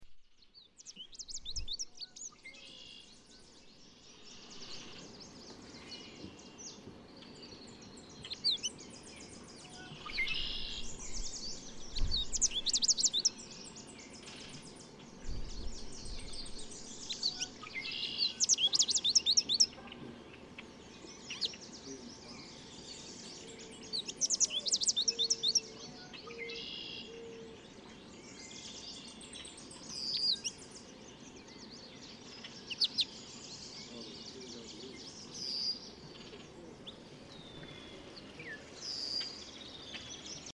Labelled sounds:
American Goldfinch (Spinus tristis)
- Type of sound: song
- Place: Rondeau, ON, Canada
- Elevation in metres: 180
- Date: 2019-05-15 13:00